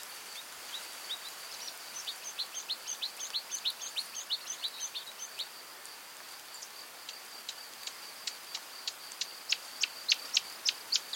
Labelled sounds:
Marsh Warbler (Acrocephalus palustris)
- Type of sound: song